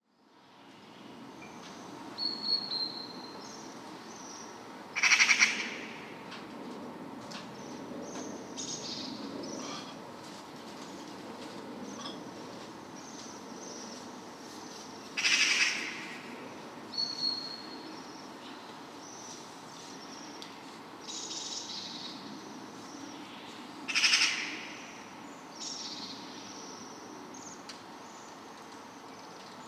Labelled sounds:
Eurasian Magpie (Pica pica)
- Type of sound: alarm call, call
- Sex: male
- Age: adult
- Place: Stockholm, Stockholm Municipality, Stockholms län, Sweden
- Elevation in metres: 40
- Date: 2023-11-05 10:30
- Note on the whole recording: Calling from suburban city garden to background of large feeding flock of Bohemian Waxwing